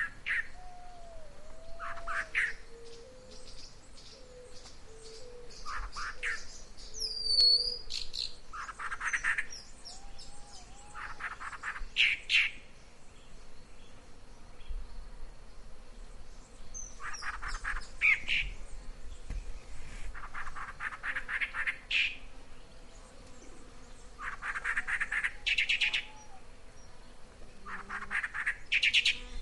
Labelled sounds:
Long-tailed Mockingbird (Mimus longicaudatus)
- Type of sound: song